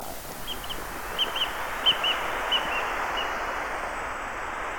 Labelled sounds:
Strong-billed Woodcreeper (Xiphocolaptes promeropirhynchus)
- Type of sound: song
- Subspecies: promeropirhynchus
- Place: Páramo del Zumbador, Tachira, Venezuela
- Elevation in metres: 2500
- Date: 1996-12-19 06:00
- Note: ID certainty 100%. (Archiv. tape 49 side A track 14 seq. D)